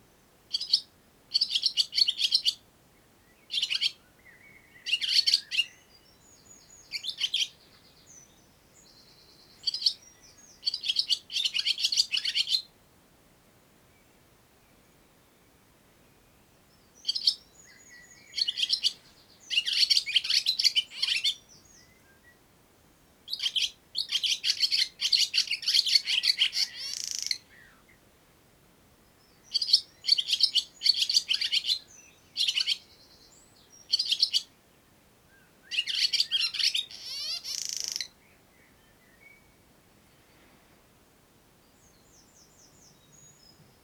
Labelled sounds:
Barn Swallow (Hirundo rustica)
- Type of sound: call
- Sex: male
- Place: Ryedale District (near Helperthorpe), North Yorkshire, England, United Kingdom
- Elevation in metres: 80
- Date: 2014-06-23 04:20
- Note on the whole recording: Barn swallow calls ... not filtered ... Olympus LS 11 integral mics ... bird sitting some 10m from nest